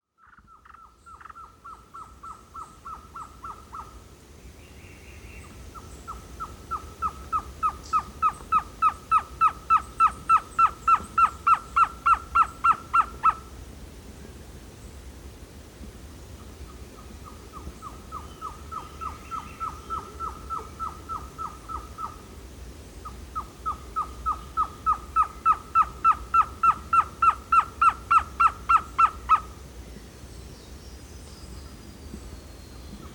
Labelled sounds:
Surucua Trogon (Trogon surrucura)
- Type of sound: song
- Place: Rua das Amoreiras, Reserva Florestal Morro Grande, São Lourenço da Serra, São Paulo, Brazil
- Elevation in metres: 1000
- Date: 2020-09-24 08:48